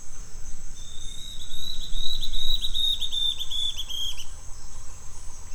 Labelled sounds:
Spotted Antbird (Hylophylax naevioides)
- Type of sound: song
- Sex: male
- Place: Pipeline Road, Soberania National Park, Panama
- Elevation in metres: 70
- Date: 2018-10-17 08:16